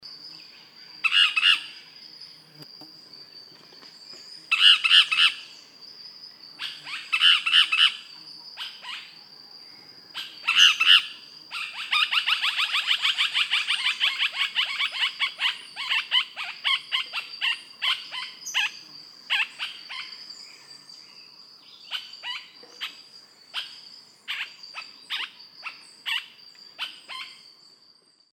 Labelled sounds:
Pernambuco Foliage-gleaner (Automolus lammi)
- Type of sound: call, song
- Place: Mata do Crasto, Município de Santa Luzia do Itanhy, Sergipe, Brazil
- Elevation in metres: 10
- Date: 2004-03-18 06:13